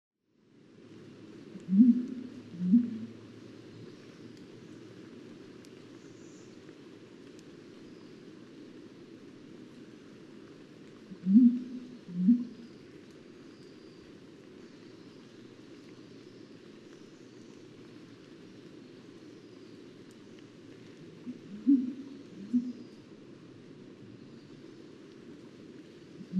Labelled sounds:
Mountain Imperial Pigeon (Ducula badia)
- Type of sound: song
- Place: Mount Kinabalu lower slopes, Sabah, Borneo, Malaysia
- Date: 2017-02-06 08:00